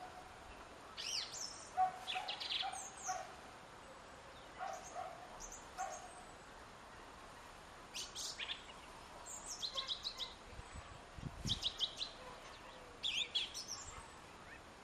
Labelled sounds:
Song Thrush (Turdus philomelos)
- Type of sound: song